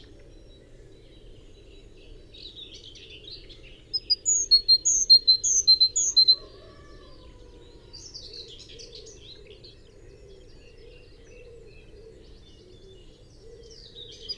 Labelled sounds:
Great Tit (Parus major)